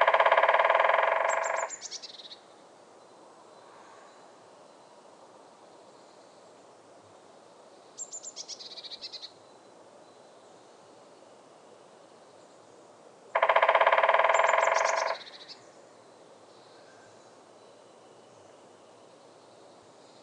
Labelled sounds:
White-backed Woodpecker (Dendrocopos leucotos)
- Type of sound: drumming